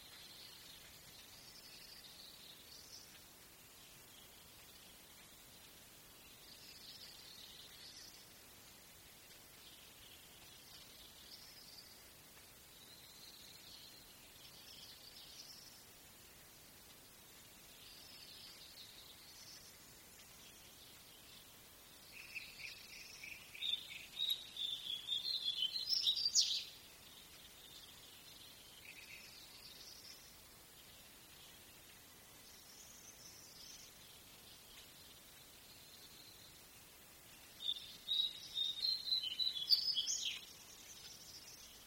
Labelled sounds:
Lesser Shortwing (Brachypteryx leucophris)
- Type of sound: song